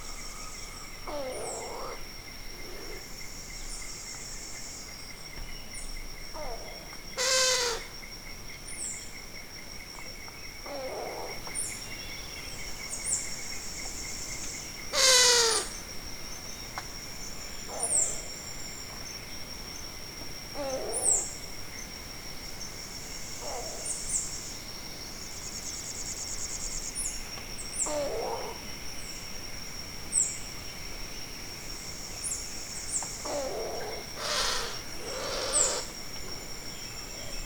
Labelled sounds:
Chestnut-bellied Cuckoo (Coccyzus pluvialis)
- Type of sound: call
- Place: Ecclesdown Rd, Jamaica
- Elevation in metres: 300
- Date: 2014-02-07 17:57
- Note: Two perched cuckoos sitting on branches a couple metres apart, facing each other. One cuckoo giving a softer call, being answered by harsher, nasally "raah" of the other bird. Louder call is from bird facing microphone. Calls given with simultaneously tail raising. Both birds appeared to be adult, possibly courtship behaviour? Recorded around dusk with Sennheiser ME66/K6 with Sony PCM-M10. No filtering or editing other than removing very brief (<1 s) section between first and second calls when microphone got bumped